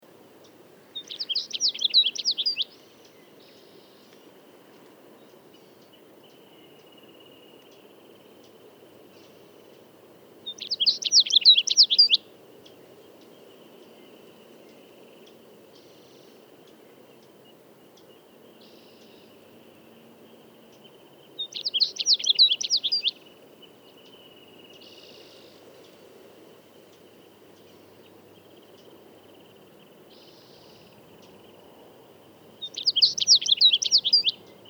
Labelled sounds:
Bell's Sparrow (Artemisiospiza belli)
- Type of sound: song
- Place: upper Mix Canyon Rd, Solano County, California, United States
- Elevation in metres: 650
- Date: 2016-03-24 07:36